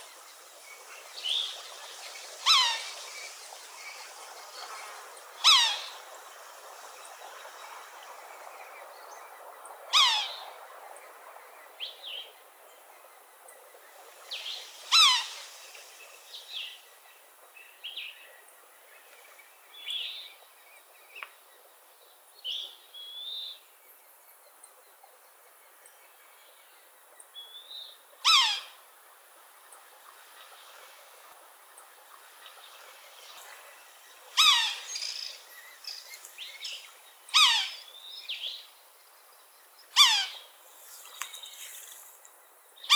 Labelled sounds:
Red-naped Sapsucker (Sphyrapicus nuchalis)
- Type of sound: alarm call